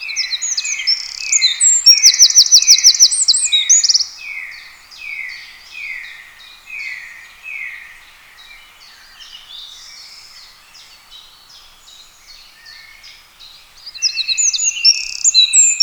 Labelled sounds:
Eurasian Wren (Troglodytes troglodytes)
- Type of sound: song